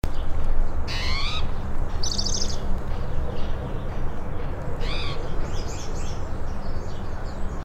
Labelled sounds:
Spotted Towhee (Pipilo maculatus)
- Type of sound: Recorded on a Marantz PMD661 recorder using a Sennheiser ME66 microphone. playback-used:no